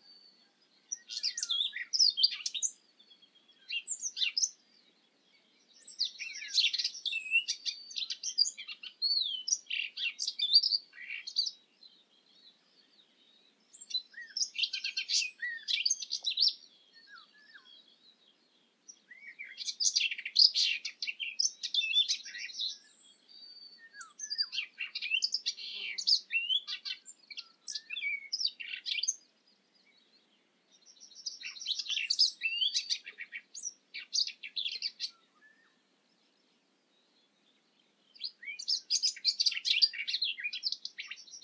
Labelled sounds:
Common Whitethroat (Curruca communis)
- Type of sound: song